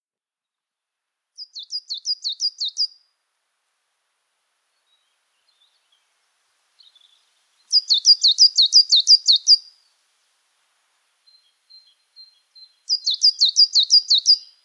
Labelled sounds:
Coal Tit (Periparus ater)
- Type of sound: song, subsong, not subsong, plastic song
- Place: Vierhouterbosch, Netherlands
- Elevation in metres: 70
- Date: 2020-05-05 08:35